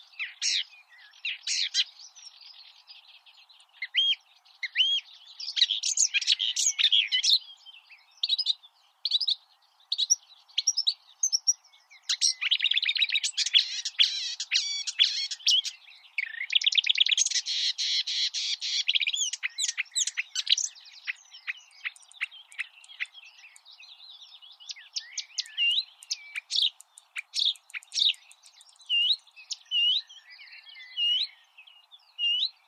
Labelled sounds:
Marsh Warbler (Acrocephalus palustris)
- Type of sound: song